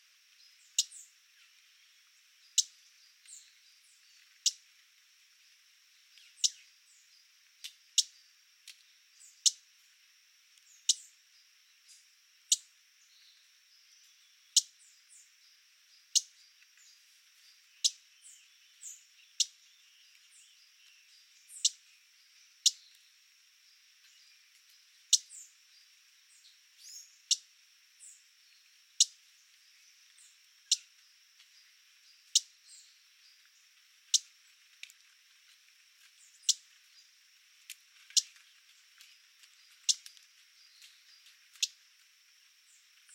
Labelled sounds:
Mourning Warbler (Geothlypis philadelphia)
- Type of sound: call
- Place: Reinita Cielo Azul ProAves Reserve, Santander, Colombia
- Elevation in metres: 1400
- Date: 2016-12-25 10:30